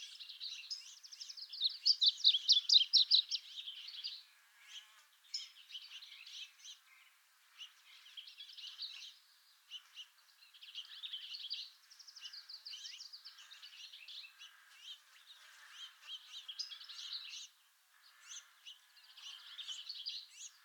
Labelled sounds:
Varied Bunting (Passerina versicolor)
- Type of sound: subsong